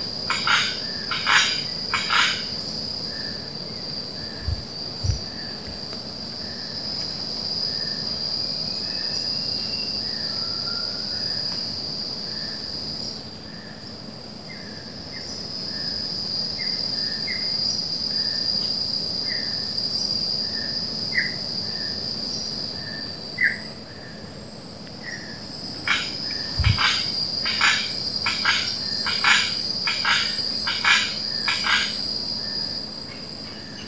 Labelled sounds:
Yellow-eared Toucanet (Selenidera spectabilis)
- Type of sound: song